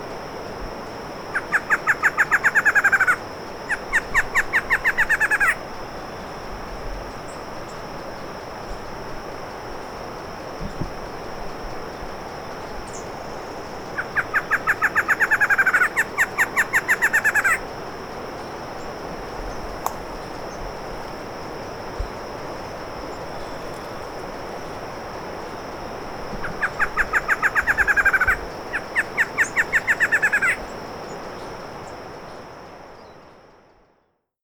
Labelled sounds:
Bar-crested Antshrike (Thamnophilus multistriatus)
- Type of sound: song
- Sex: female, male
- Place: Ukuku Rural Lodge, Juntas, Ibague, Tolima, Colombia @ (4.5585, -75.3275), Colombia
- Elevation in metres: 1900
- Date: 2020-02-17 16:00
- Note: duet, the male starts singing